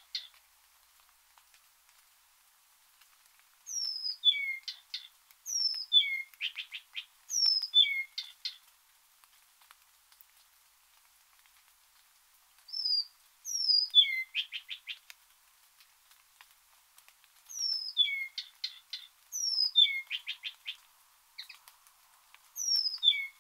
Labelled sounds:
Blyth's Reed Warbler (Acrocephalus dumetorum)